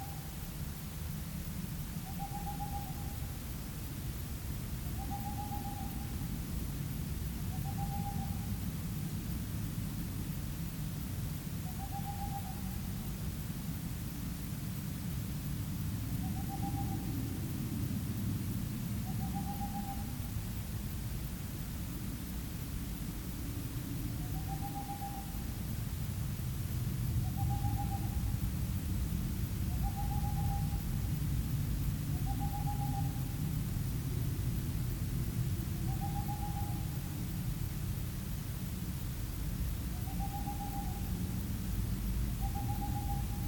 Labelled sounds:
Boreal Owl (Aegolius funereus)